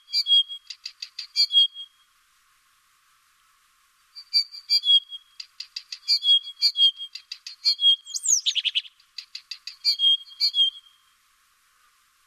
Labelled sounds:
Blyth's Reed Warbler (Acrocephalus dumetorum)
- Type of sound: song